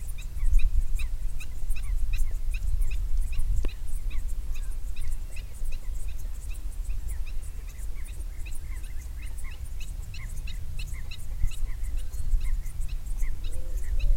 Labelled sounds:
Black-winged Stilt (Himantopus himantopus)
- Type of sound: flight call